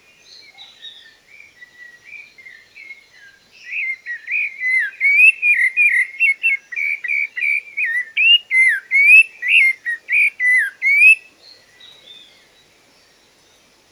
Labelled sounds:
Rufous-bellied Thrush (Turdus rufiventris)
- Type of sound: song